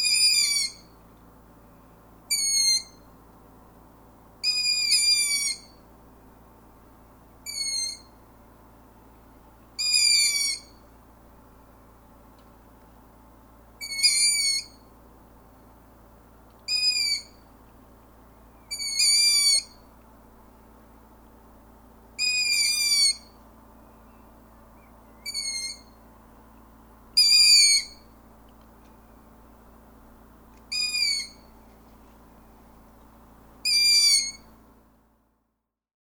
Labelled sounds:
Long-eared Owl (Asio otus)
- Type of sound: begging call